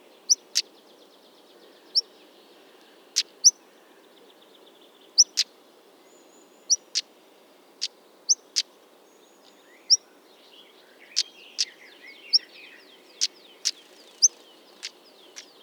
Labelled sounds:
European Stonechat (Saxicola rubicola)
- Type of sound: alarm call
- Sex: male
- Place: Fontainebleau, Seine-et-Marne, Île-de-France, France
- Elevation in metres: 130
- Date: 2007-07-13 11:35